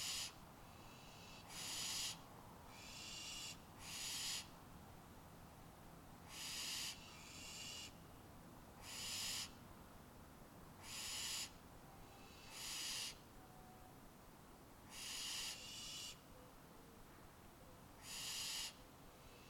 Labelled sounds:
Western Barn Owl (Tyto alba)